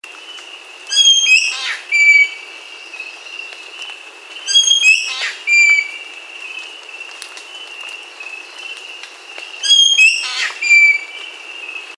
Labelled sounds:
Indochinese Green Magpie (Cissa hypoleuca)
- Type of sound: call
- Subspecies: chauleti
- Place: Bach Ma, Vietnam
- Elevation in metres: 1200
- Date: 2009-03-05